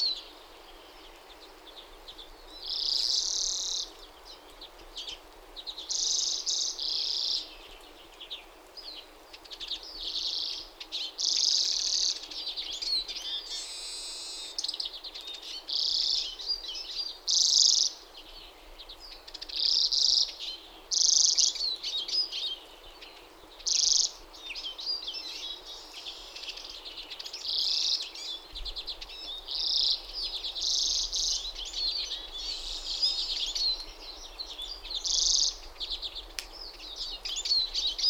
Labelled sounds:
Common Redpoll (Acanthis flammea)
- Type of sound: call